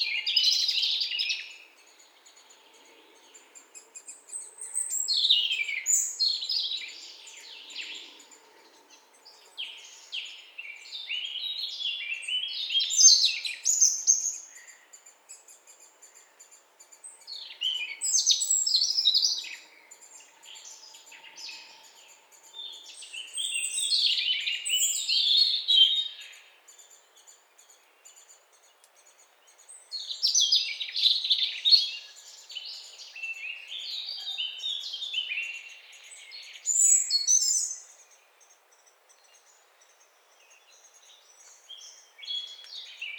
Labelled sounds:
European Robin (Erithacus rubecula)
- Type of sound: song